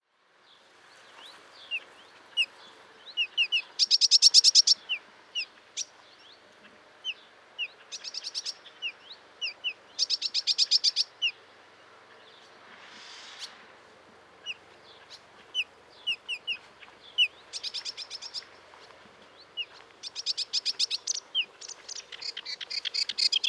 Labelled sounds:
Sedge Warbler (Acrocephalus schoenobaenus)
- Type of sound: song
- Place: Holm, Bindal, Nordland, Norway
- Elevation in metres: 20
- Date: 2021-06-05 12:25